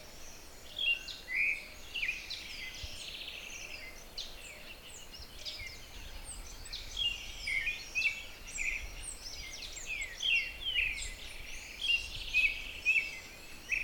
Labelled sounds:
Creamy-bellied Thrush (Turdus amaurochalinus)
- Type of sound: song